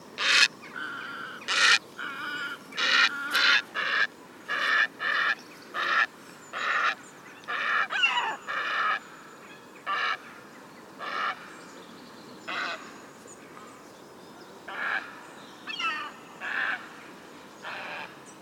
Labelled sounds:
Grey Heron (Ardea cinerea)
- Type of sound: call, flight call
- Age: adult
- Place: Chelmsford (near Downham), Essex, England, United Kingdom
- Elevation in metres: 50
- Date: 2021-10-03 07:30
- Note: The bird was calling while in flight over a reservoir in the East of England and stopped calling once it had landed in a tree. Many thanks to Martin Billard for confirmation